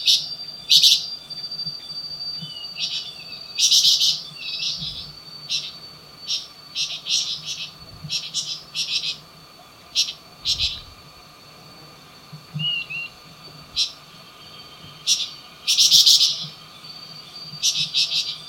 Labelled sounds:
Mountain Fulvetta (Alcippe peracensis)
- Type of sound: call
- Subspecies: peracensis
- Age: adult
- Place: Cameron Highlands (near Tanah Rata), Pahang, Malaysia
- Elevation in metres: 1800
- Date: 2019-11-12 13:15
- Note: Two types of calls made by the Mountain Fulvettas. This call is a buzzy contact call with softer notes/whistles interspersed